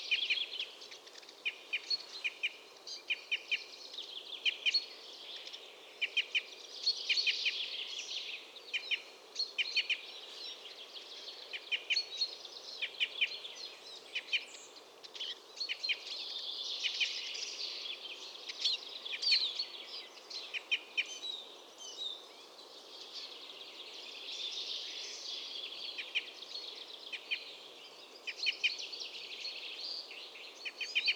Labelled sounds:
Red Crossbill (Loxia curvirostra)